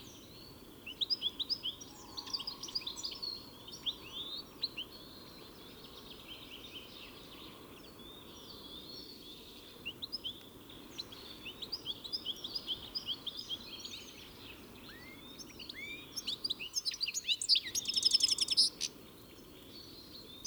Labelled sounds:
European Goldfinch (Carduelis carduelis)
- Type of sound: song